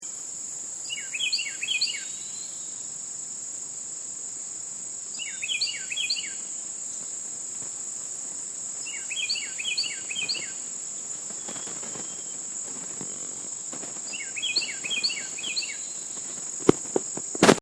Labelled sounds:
Carolina Wren (Thryothorus ludovicianus)
- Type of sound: song
- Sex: male
- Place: Tama (near Burlington), Des Moines, Iowa, United States
- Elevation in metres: 220
- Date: 2013-09-09
- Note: This recording takes place immediately after XC147168. It is the same bird singing but he stopped singing the first song and began singing this song which is slightly different. He seems to be emphasizing the second not of each couplet in this one rather than the first note in recording XC147168